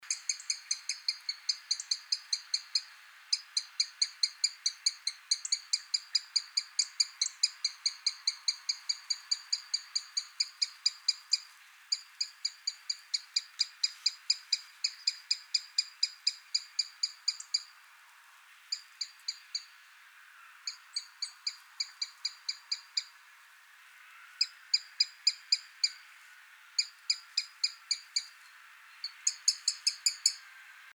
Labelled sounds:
Green Sandpiper (Tringa ochropus)
- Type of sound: alarm call
- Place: Ottersum, Gennep, Limburg, Netherlands
- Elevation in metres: 10
- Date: 2018-03-03 15:00
- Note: Alarm call